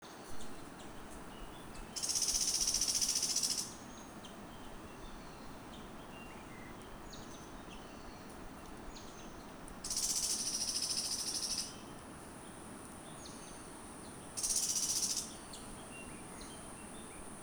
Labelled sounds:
Grey-headed Parrotbill (Psittiparus gularis)
- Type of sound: call
- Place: Sanming, Fujian, China
- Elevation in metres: 380
- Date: 2023-04-28 15:20